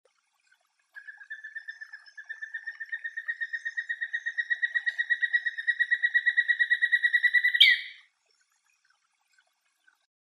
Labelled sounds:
Greyish Mourner (Rhytipterna simplex)
- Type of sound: song
- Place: Mata da Ozara, São Sebastião do Tocantins, Tocantins, Brazil
- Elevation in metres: 110
- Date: 2014-06-26 08:00